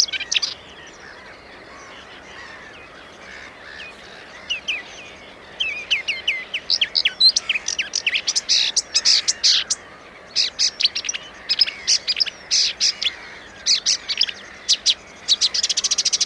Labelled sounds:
Marsh Warbler (Acrocephalus palustris)
- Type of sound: song